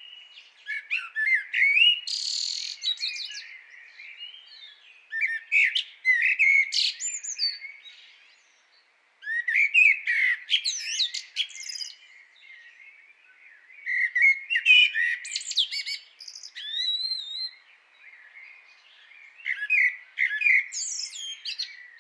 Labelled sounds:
Common Blackbird (Turdus merula)
- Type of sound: song